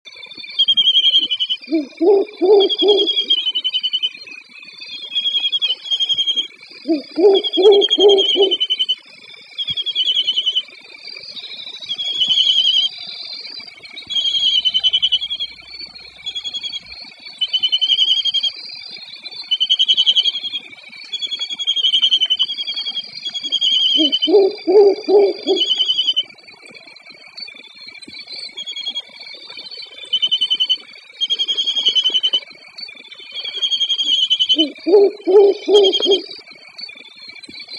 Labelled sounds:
Mottled Owl (Strix virgata)
- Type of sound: song
- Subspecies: borelliana
- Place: Reserva Volta Velha, Itapoá, SC, Brazil
- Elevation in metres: 0
- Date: 2010-07-01 07:00